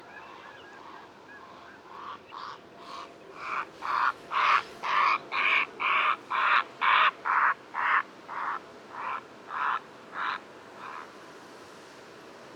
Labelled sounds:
Great Blue Heron (Ardea herodias)
- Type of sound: call
- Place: Iona beach regional park, Canada
- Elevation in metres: 0
- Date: 2019-10-14 10:30
- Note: High pass filter (1000 Hz, 6dB), noise reduction (level 5)